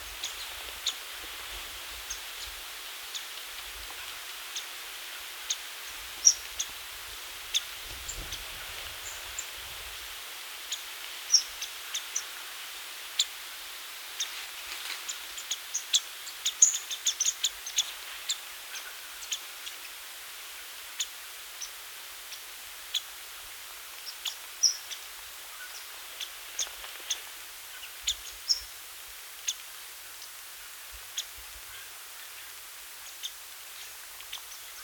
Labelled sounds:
Varied Sittella (Daphoenositta chrysoptera)